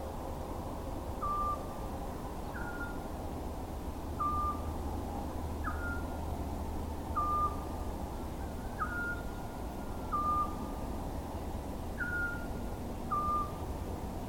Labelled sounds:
Eurasian Scops Owl (Otus scops)
- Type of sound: song